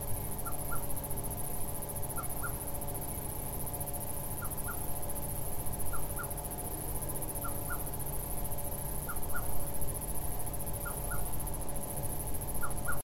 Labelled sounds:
Freckled Nightjar (Caprimulgus tristigma)
- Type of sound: call